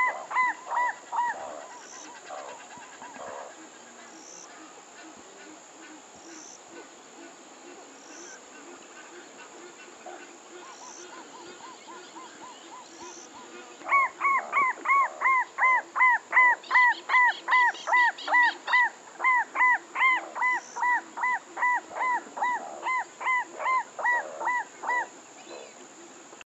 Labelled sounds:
African Jacana (Actophilornis africanus)
- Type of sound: call